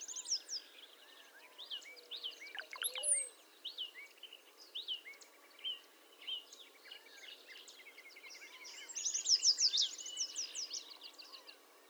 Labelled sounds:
Brown-headed Cowbird (Molothrus ater)